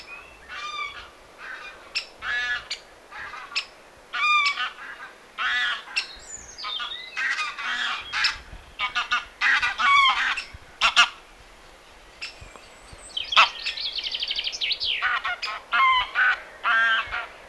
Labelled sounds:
Greylag Goose (Anser anser)
- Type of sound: flight call
- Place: Rearsby, Leicestershire, England, United Kingdom
- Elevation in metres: 50
- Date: 2020-05-19 20:19
- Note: Comments: Two birds. Recording modifications: Normalised peak amplitude to -1.0 db. Recorded using Olympus LS-P1. Habitat (inc. vegetation and level): Hedgerow near fields. Fly-over. Behaviour: Bird calling while flying over fields. Sex (with ID cues): None. Weather and other conditions: Clear evening. Comments on other birds: Great spotted woodpecker calling throughout. European robin and common chaffinch singing in the recording